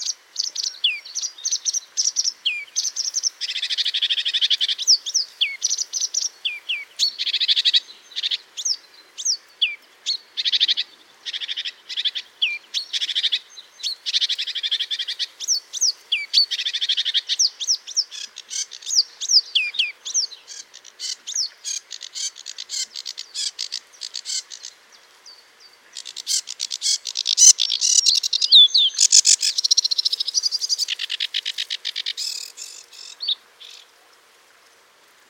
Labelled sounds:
Sedge Warbler (Acrocephalus schoenobaenus)
- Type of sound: song